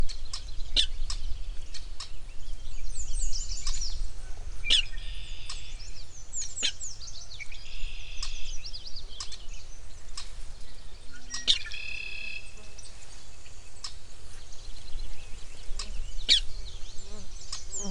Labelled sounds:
Virginia Rail (Rallus limicola)
- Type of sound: alarm call
- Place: Foam Lake No. 276 (near Margo), Division No. 10, Saskatchewan, Canada
- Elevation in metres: 550
- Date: 2018-06-25 06:59
- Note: Two Virginia Rails were drawn in and agitated by playback. At Marshbird Monitoring Program site JED - P. Longer recording available from recordist